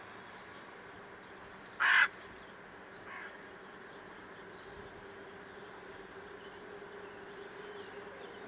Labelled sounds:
Hooded Crow (Corvus cornix)
- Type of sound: call
- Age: adult
- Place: Berlin-Kreuzberg, Germany
- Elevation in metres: 40
- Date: 2022-06-21 10:00
- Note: Corresponding calls of two Hooded crows (Corvus cornix). Urban enviroment with basswood, maple and plane trees and various bushes nearby. Clear sky, ca. 19° C, light wind from nw. Recorded with a small hidden recorder close to the birds at a feeding place. NR and HPF applied